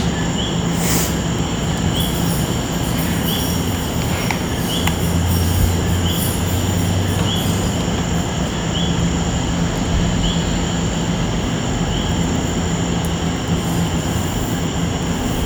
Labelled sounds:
Puerto Rican Coqui (Eleutherodactylus coqui)
- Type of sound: advertisement call, territorial call
- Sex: male
- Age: adult
- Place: Carolina, Puerto Rico
- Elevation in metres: 10
- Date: 2022-06-01 21:00
- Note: E. coqui is found in the lowlands while the identical-sounding and endangered E. portoricensis is found at higher elevations. At this location E. coqui may have been outnumbered by E. antillensis